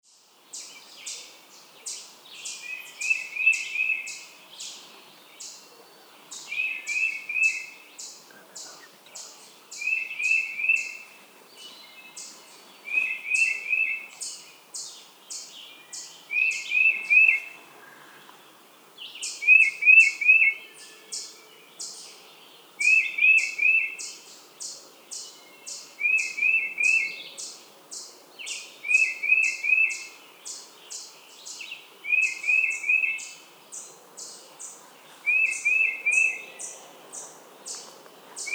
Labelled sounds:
Tufted Titmouse (Baeolophus bicolor)
- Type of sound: song
- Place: George Montgomery Sanctuary, Brome-Missisquoi, Québec, Canada
- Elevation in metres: 100
- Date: 2018-06-10 08:30
- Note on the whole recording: Habitat: mature deciduous forest